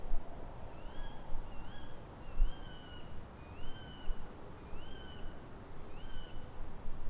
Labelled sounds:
Tawny Owl (Strix aluco)
- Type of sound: call
- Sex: female
- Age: adult
- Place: Espirat, Puy-de-Dôme, Auvergne-Rhône-Alpes, France
- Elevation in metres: 340
- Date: 2019-08-30 06:00